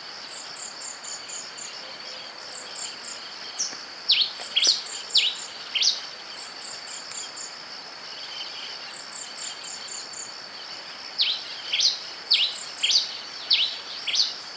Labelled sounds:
Grey Pileated Finch (Coryphospingus pileatus)
- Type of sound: song